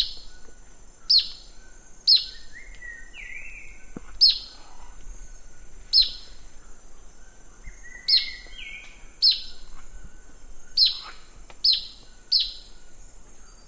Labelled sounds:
Black-faced Antbird (Myrmoborus myotherinus)
- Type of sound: call